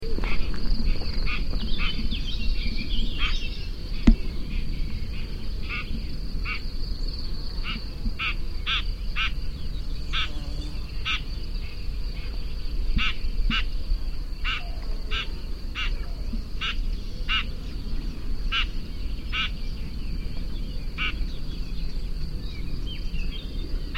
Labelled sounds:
Red-backed Shrike (Lanius collurio)
- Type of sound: call
- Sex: female, male
- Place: Évosges, Ain, Auvergne-Rhône-Alpes, France
- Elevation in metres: 850
- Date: 2019-05-31 08:30
- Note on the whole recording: Un couple